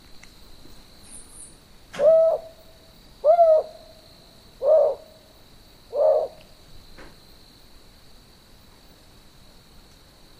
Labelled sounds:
Rufous-banded Owl (Strix albitarsis)
- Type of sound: call
- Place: Yanayacu Biol. Stat., Cosanga, Provincia de Napo, Ecuador
- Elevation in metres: 2100
- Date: 2009-11-04 00:30